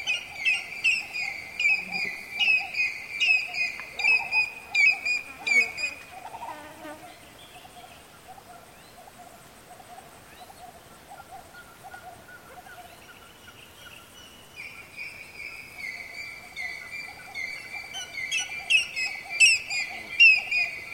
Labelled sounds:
African Grey Hornbill (Lophoceros nasutus)
- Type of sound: song